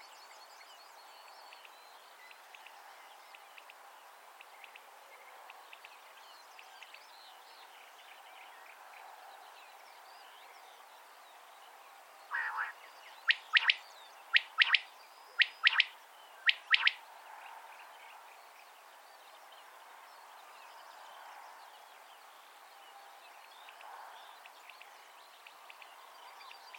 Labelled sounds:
Common Quail (Coturnix coturnix)
- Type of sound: song